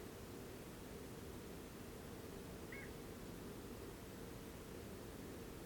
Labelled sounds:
Little Bittern (Ixobrychus minutus)
- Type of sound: nocturnal flight call
- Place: Plaça Vila VNG - Catalunya, Spain
- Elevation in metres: 20
- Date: 2020-06-11 03:10